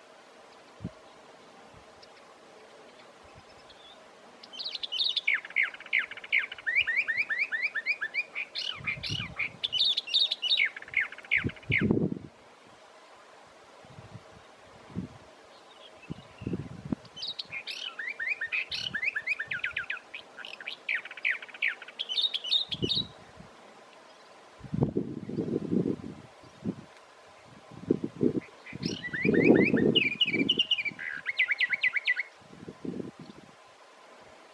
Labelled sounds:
Eastern Orphean Warbler (Curruca crassirostris)
- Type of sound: song